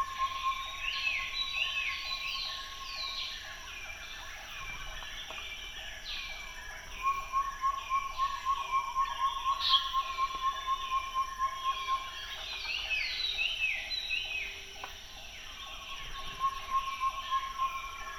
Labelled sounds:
Black-throated Babbler (Stachyris nigricollis)
- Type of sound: song